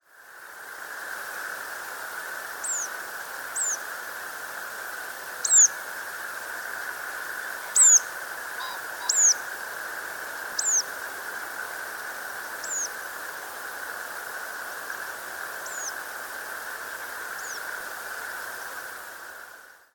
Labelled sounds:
Red-throated Pipit (Anthus cervinus)
- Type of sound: flight call
- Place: Schiermonnikoog, Friesland, Netherlands
- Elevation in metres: 0
- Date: 2021-04-20 20:45
- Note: Bird flushed from salt marsh. Also responding to tape. Red-throated Pipit is a scarce but regular vagrant to the Netherlands